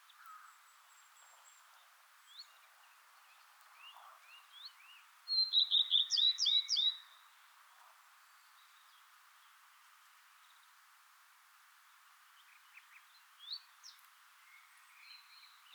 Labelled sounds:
Common Redstart (Phoenicurus phoenicurus)
- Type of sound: song